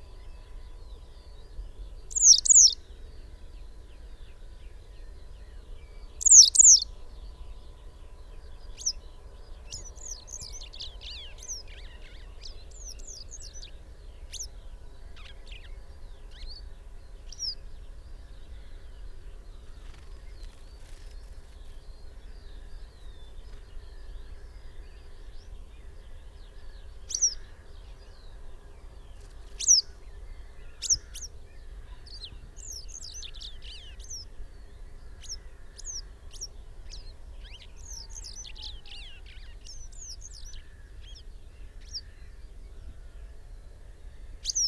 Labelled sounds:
Western Yellow Wagtail (Motacilla flava)